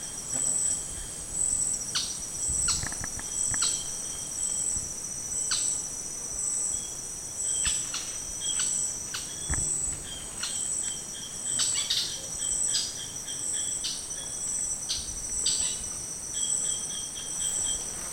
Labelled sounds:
Olive-backed Foliage-gleaner (Automolus infuscatus)
- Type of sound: alarm call, call
- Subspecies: badius
- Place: Mitú - Mitú Cachivera, Colombia
- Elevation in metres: 190
- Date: 2019-08-02 15:00